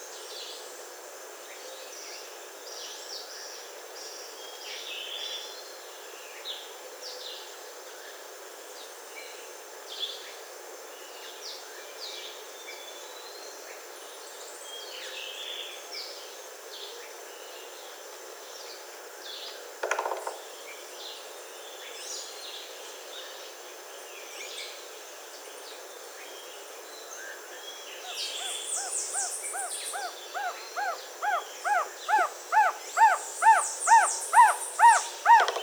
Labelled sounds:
Ecuadorian Trogon (Trogon mesurus)
- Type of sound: song